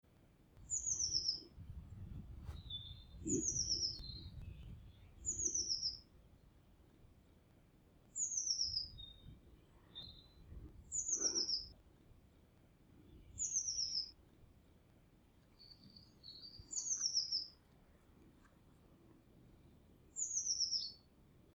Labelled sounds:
Eurasian Blue Tit (Cyanistes caeruleus)
- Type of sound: song
- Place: Zone, Provincia di Brescia, Lombardia, Italy
- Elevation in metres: 1000
- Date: 2019-05-15 09:00